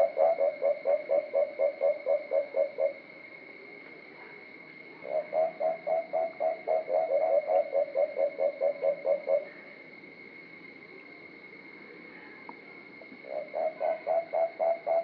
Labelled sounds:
Alor Boobook (Ninox plesseni)
- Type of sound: song